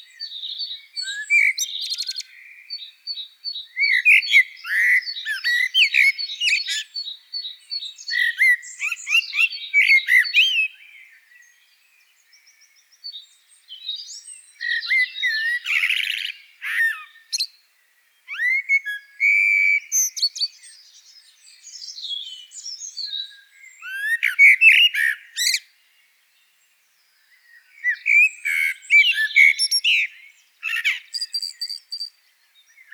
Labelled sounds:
Common Blackbird (Turdus merula)
- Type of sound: dawn song